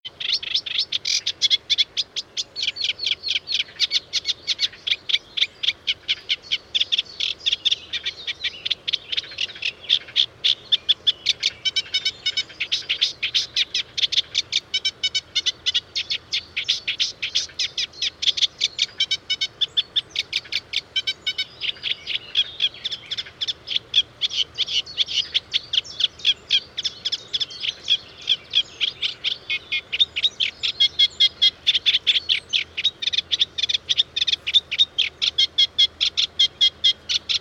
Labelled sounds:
Eurasian Reed Warbler (Acrocephalus scirpaceus)
- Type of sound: song
- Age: adult
- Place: Geel, Antwerpen, Vlaanderen, Belgium
- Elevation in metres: 10
- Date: 2020-05-07 09:25